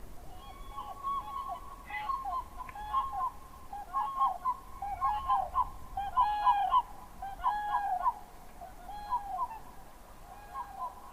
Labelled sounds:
Common Crane (Grus grus)
- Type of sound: call
- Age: adult
- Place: Gmina Żytno (near Pukarzów), Powiat radomszczański, województwo łódzkie, Poland
- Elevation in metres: 220
- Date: 2019-12-22 16:30